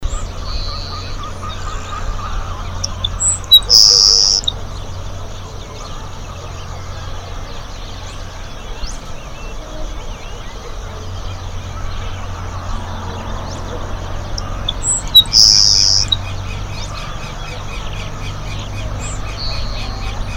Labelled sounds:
Grassland Sparrow (Ammodramus humeralis)
- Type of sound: song
- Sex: male
- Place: Miramar, San Justo, Córdoba, Argentina
- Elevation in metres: 80
- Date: 2004-12-18 15:30